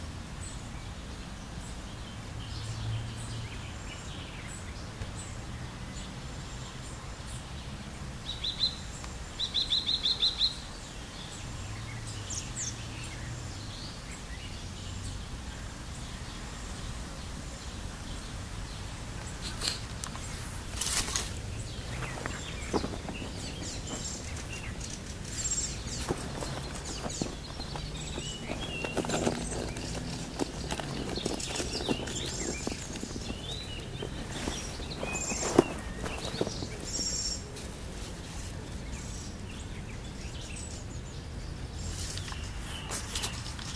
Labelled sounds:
Icterine Warbler (Hippolais icterina)
- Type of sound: song